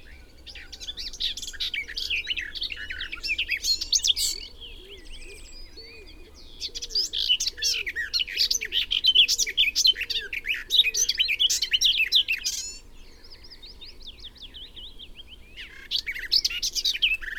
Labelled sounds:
Garden Warbler (Sylvia borin)
- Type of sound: song